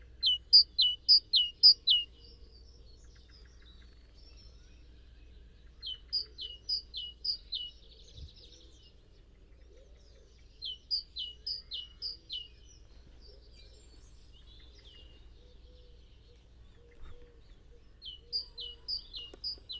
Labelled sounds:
Great Tit (Parus major)
- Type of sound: call